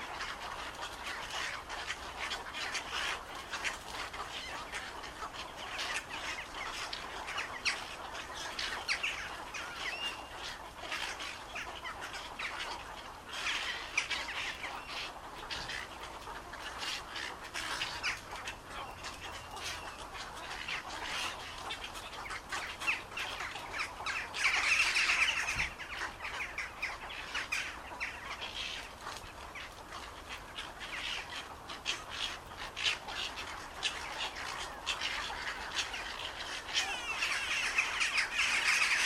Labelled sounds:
Western Cattle Egret (Bubulcus ibis)
- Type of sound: call